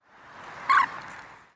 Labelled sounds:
Common Moorhen (Gallinula chloropus)
- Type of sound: call
- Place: Genneper Parken, Eindhoven, Noord-Brabant, Netherlands
- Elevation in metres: 20
- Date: 2022-12-24 15:32